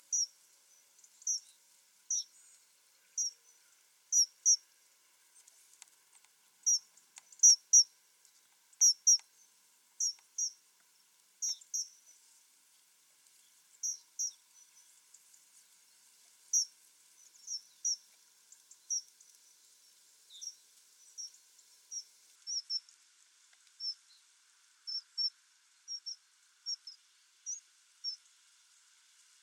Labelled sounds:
Common Reed Bunting (Emberiza schoeniclus)
- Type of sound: call
- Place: Saint-Lucien, Yvelines, Île-de-France, France
- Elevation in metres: 130
- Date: 2020-10-28 08:30